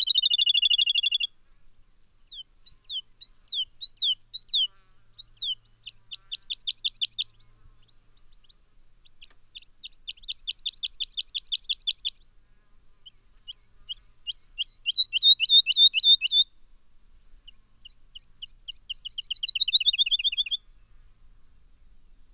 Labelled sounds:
Woodlark (Lullula arborea)
- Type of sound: song